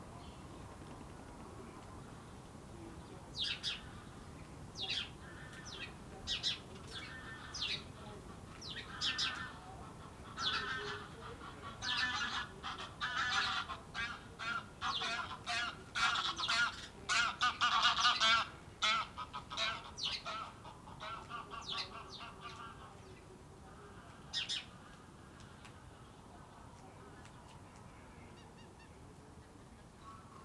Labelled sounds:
Greylag Goose (Anser anser)
- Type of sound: flight call
- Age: adult
- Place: Ida Gerhard, Netherlands
- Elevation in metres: 10
- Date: 2021-01-09 08:32